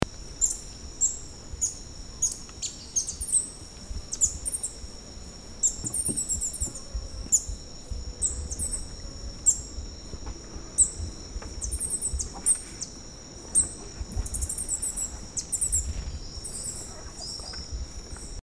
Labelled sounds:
Opal-rumped Tanager (Tangara velia)
- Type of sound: song
- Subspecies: cyanomelas
- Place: RPPN Estação Veracel, Porto Seguro-BA, Bahia, Brazil
- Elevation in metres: 80
- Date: 2022-06-29 07:00